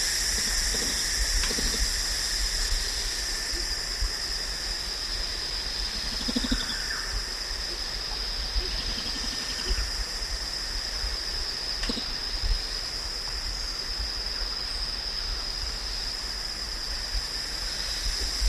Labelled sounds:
Grey-cheeked Green Pigeon (Treron griseicauda)
- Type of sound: song